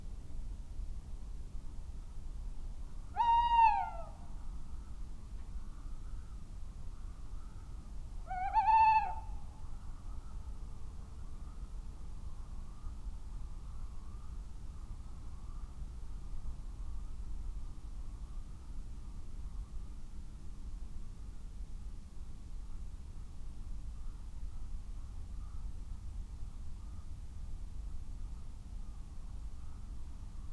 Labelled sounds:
Tawny Owl (Strix aluco)
- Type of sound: call, song
- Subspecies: aluco
- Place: Ryedale District (near Helperthorpe), North Yorkshire, England, United Kingdom
- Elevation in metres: 70
- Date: 2023-01-16 00:10